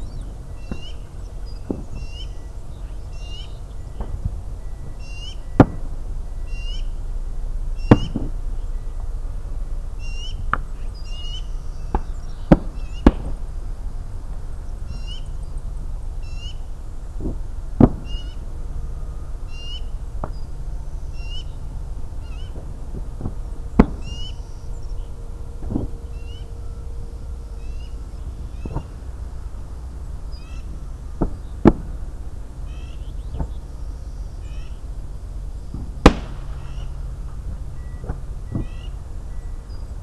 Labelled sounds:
Black-billed Magpie (Pica hudsonia)
- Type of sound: call